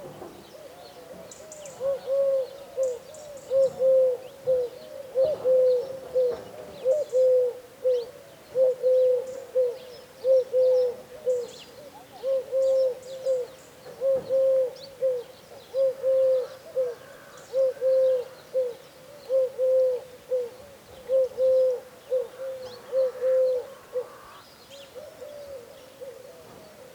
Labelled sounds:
Eurasian Collared Dove (Streptopelia decaocto)
- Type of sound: song